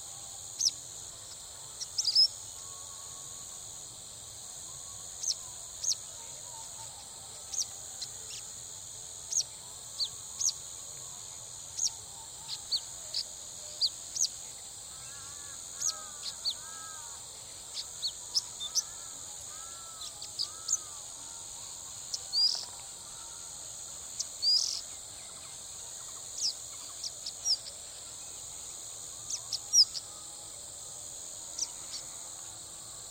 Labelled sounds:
Bengal Bush Lark (Mirafra assamica)
- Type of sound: song